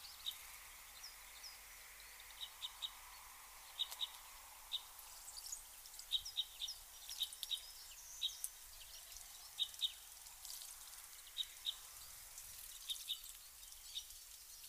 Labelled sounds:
Red Crossbill (Loxia curvirostra)